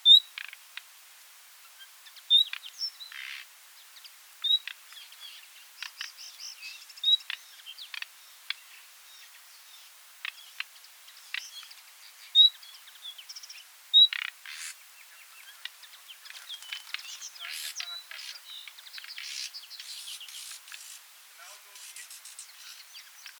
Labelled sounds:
Common Nightingale (Luscinia megarhynchos)